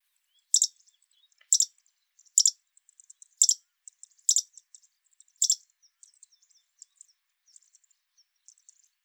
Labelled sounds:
Zitting Cisticola (Cisticola juncidis)
- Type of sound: song
- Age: adult
- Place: Thap Yao (near Bangkok), Lat Krabang, Krung Thep Maha Nakhon, Thailand
- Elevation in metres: 0
- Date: 2024-01-06 07:40